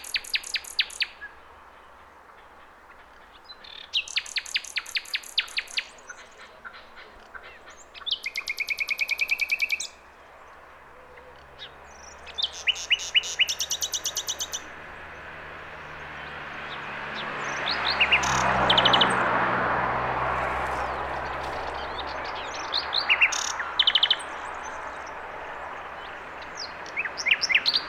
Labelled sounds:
Common Nightingale (Luscinia megarhynchos)
- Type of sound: song